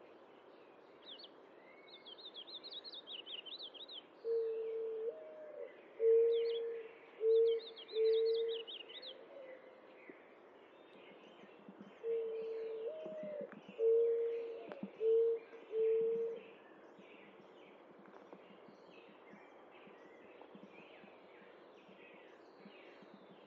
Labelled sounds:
Mourning Dove (Zenaida macroura)
- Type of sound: song